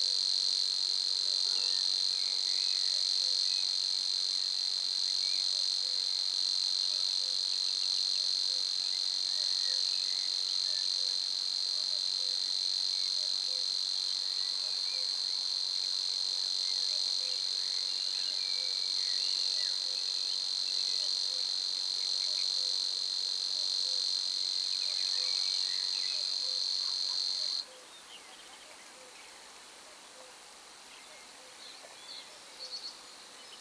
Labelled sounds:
Savi's Warbler (Locustella luscinioides)